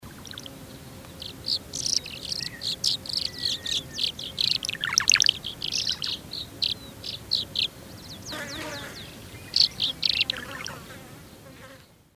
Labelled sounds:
White-rumped Swallow (Tachycineta leucorrhoa)
- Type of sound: song, song in flight
- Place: Brazil Parque Nacional Serra da Canastra, São Roque de Minas, MG, Brazil
- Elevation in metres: 1350
- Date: 2002-10-30 12:56